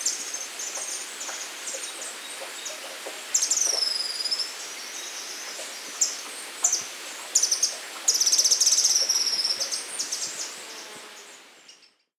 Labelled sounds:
Handsome Flycatcher (Nephelomyias pulcher)
- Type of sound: call